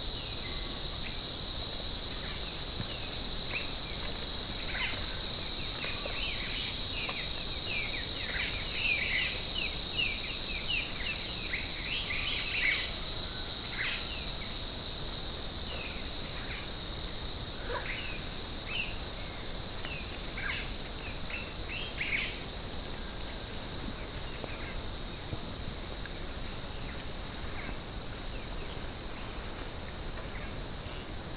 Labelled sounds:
Malaita White-eye (Zosterops stresemanni)